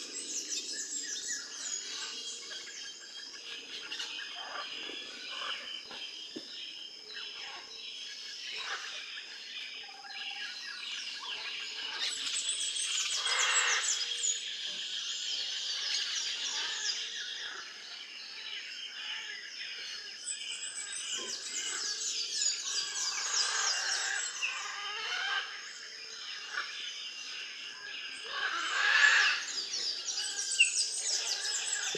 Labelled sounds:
Blue-and-yellow Macaw (Ara ararauna)
- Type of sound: call